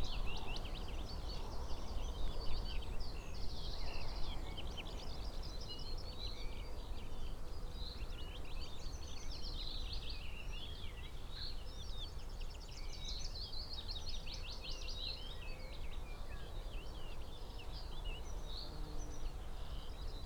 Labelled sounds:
Eurasian Blackcap (Sylvia atricapilla)
- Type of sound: song